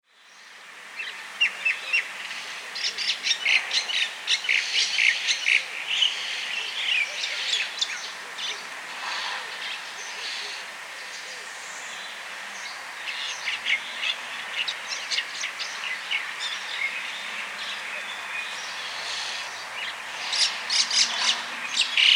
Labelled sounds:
Common Myna (Acridotheres tristis)
- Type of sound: song
- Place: Elardus Park, Pretoria, Gauteng, South Africa
- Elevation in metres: 1500
- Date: 2016-04-22 10:30
- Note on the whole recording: Song from a pair on the neighbour's roof. A little distant and noisy (sururban environment). Introduced to South Africa